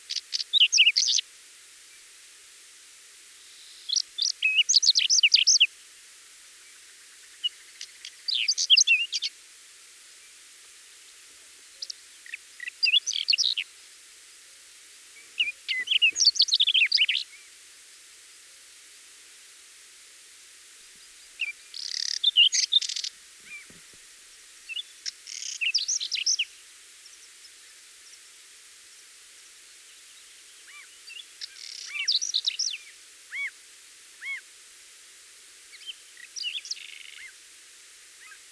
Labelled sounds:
Whinchat (Saxicola rubetra)